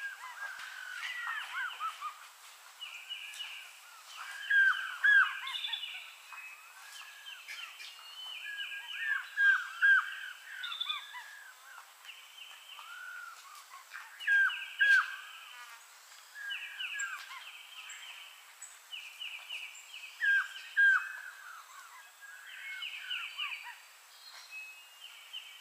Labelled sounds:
Collared Trogon (Trogon collaris)